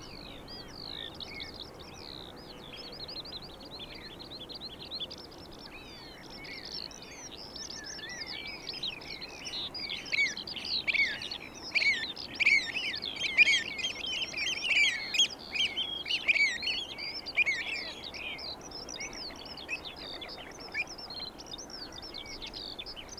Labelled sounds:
Pied Avocet (Recurvirostra avosetta)
- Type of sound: call